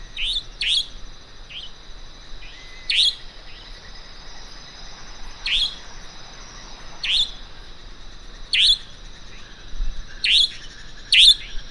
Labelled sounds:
Savanna Nightjar (Caprimulgus affinis)
- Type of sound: song
- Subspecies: affinis
- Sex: male
- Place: Sipirok, South Tapanuli Regency, North Sumatra, Indonesia
- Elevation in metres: 1300
- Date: 2020-03-03 18:46
- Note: Habitat: open area in rainforest in vulcano area with hot spring. Behavior: 5-6 birds flew around. Photo: Yes